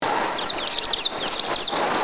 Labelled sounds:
Himalayan Prinia (Prinia crinigera)
- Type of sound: call
- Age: adult
- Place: Pannandin, Putao, Kachin, Myanmar
- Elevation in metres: 950
- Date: 2009-03-04 14:00